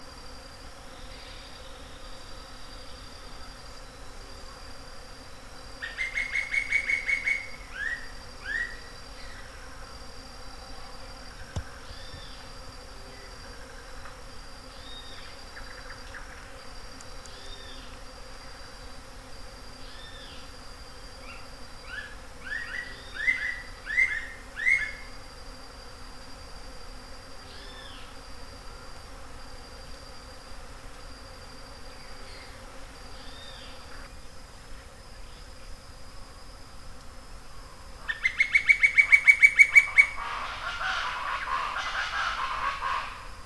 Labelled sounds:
White-eyed Attila (Attila bolivianus)
- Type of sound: call, song
- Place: Pantanal, Porto Jofre area, Mato Grosso, Brazil
- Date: 2005-07-29 08:45
- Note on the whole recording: ID certainty 100%. (Archiv. tape 377 side A track 40 seq. B)